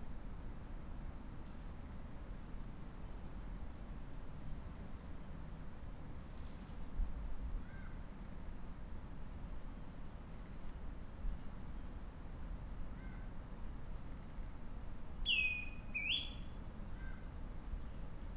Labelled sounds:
Greenish Schiffornis (Schiffornis virescens)
- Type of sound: song